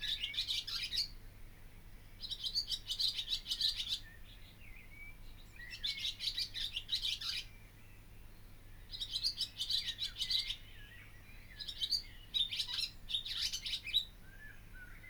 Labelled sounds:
Barn Swallow (Hirundo rustica)
- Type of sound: song